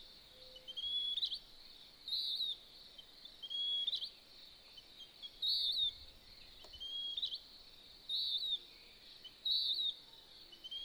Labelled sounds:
Western Wood Pewee (Contopus sordidulus)
- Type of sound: dawn song